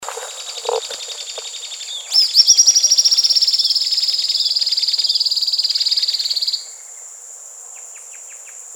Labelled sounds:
Grey Elaenia (Myiopagis caniceps)
- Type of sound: duet, song
- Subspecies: caniceps
- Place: Poço Preto trail, Iguaçu NP, Parana state, Brazil
- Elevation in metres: 200
- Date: 2011-02-17 13:35
- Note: Response to playback from the second pair in forest edge by flooded area. The male bird had pale irides, the female had brownish irides and a green back. Approaching very closely dropping from 18m to 3m up. Photo: